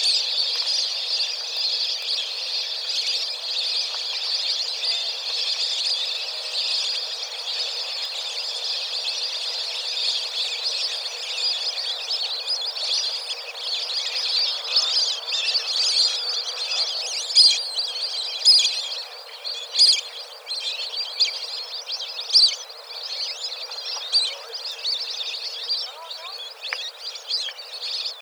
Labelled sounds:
Lesser Whistling Duck (Dendrocygna javanica)
- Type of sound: flight call